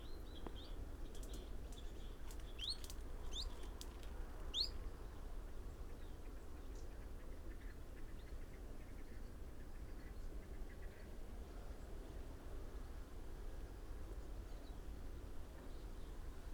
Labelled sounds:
Common Chiffchaff (Phylloscopus collybita)
- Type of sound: call
- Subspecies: collybita
- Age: adult
- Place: Ryedale District, (near West Lutton), North Yorkshire, England, United Kingdom
- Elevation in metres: 100
- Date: 2020-09-30 07:19
- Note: Chiffchaff call ... dpa 4060s in parabolic to MixPre3 ... not edited ... background noise